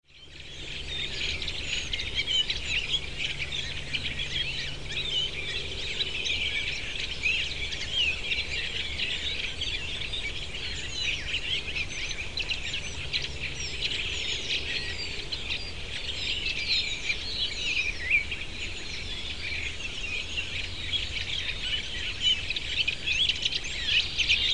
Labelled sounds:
Redwing (Turdus iliacus)
- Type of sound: song
- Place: Enemærket, Ravnsø, Skanderborg Municipality, Central Denmark Region, Denmark
- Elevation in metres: 30
- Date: 2002-03-04 11:30